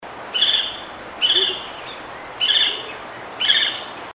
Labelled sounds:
Black-cheeked Woodpecker (Melanerpes pucherani)
- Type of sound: call
- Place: La Tirimbina Lodge, Costa Rica
- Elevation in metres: 150
- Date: 2012-07-11